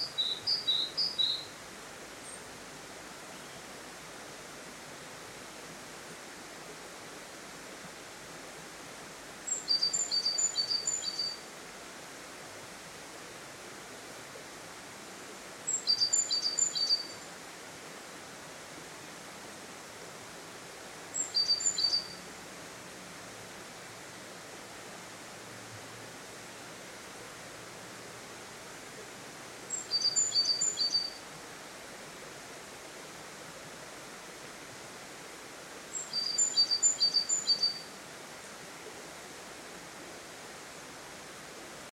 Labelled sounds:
Great Tit (Parus major)
- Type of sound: song